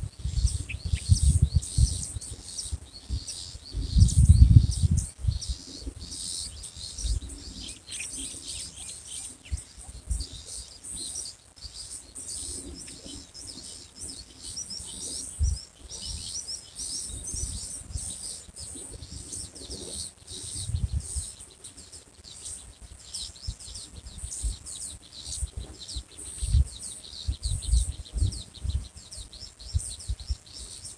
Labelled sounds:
Oriental Skylark (Alauda gulgula)